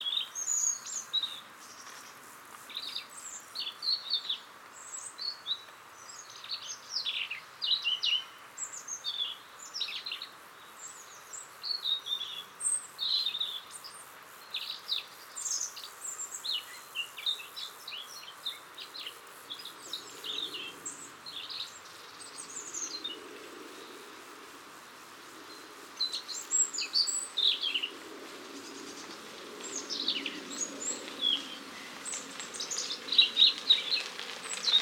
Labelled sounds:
European Robin (Erithacus rubecula)
- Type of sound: song
- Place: Leusden, Leusden, Utrecht, Netherlands
- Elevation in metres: 10
- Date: 2019-08-31 11:45
- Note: juvenile robin? Sounds very softly, although very near, like a prunella modularis (heggenmus)